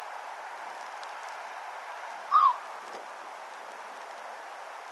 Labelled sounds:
Eurasian Bittern (Botaurus stellaris)
- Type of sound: nocturnal flight call
- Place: Nationalparkzentrum Wattenmeer (near Cuxhaven), Niedersachsen, Germany
- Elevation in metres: 10
- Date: 2024-03-16 04:00